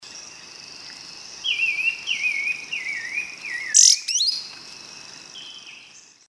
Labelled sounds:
Rufous-browed Peppershrike (Cyclarhis gujanensis)
- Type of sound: call
- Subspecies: cearensis
- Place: Boa Nova, BA - wet forest, Brazil
- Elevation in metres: 825
- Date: 2002-07-23 10:50
- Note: This is Call A in our DVD-ROM 'Birds of Brazil'